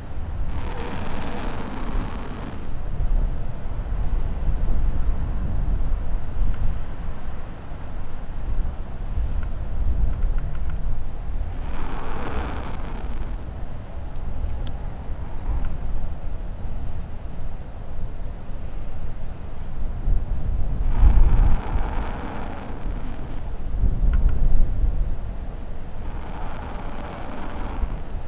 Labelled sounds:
Turkey Vulture (Cathartes aura)